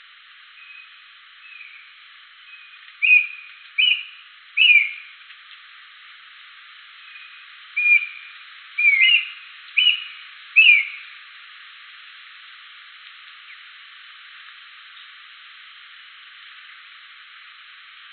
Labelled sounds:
Chestnut-backed Antbird (Poliocrania exsul)
- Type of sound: song